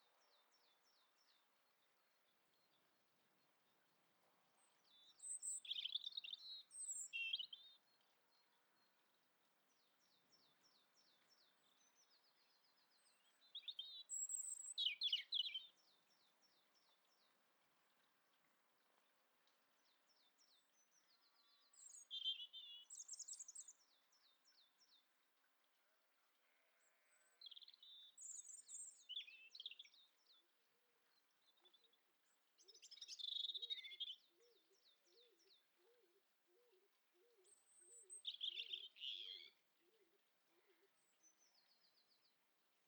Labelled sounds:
European Robin (Erithacus rubecula)
- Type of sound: song